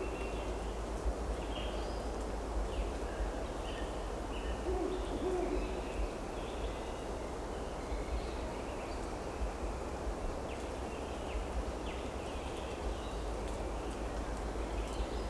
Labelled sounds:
Ural Owl (Strix uralensis)